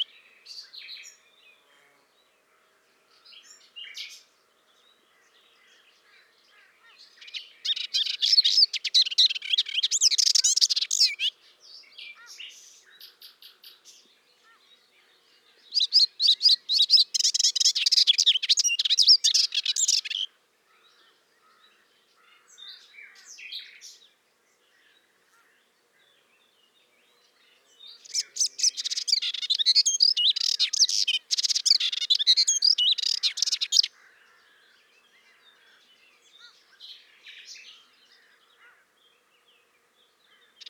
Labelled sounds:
Melodious Warbler (Hippolais polyglotta)
- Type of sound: song